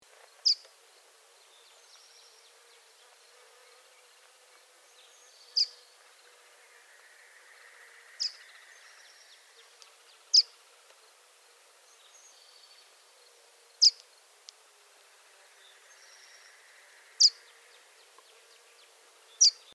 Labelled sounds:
Verdin (Auriparus flaviceps)
- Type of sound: call
- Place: Blue Creek, Big Bend Naitonal Park, Brewster Co., Texas, United States
- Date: 2009-05-17 08:30
- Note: calls from a young juvenile bird with no parents in sight